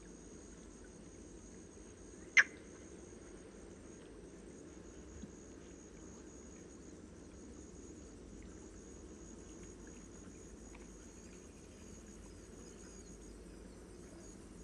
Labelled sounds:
Green Heron (Butorides virescens)
- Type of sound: call